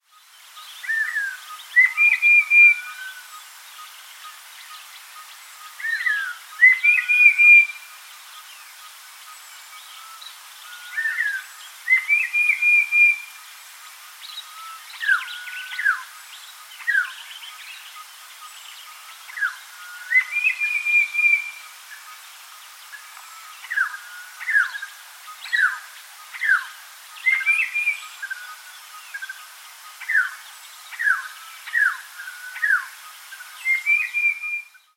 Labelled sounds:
Chorister Robin-Chat (Cossypha dichroa)
- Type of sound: song
- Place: Shaw Park, Bathurst District, Eastern Cape, South Africa
- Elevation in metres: 70
- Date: 2017-11-26 07:26
- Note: Imitating Black-headed Oriole and possible Jackal Buzzard along with loud bursts of its own song